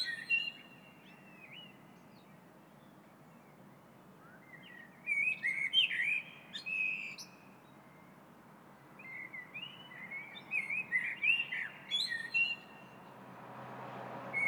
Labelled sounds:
Common Blackbird (Turdus merula)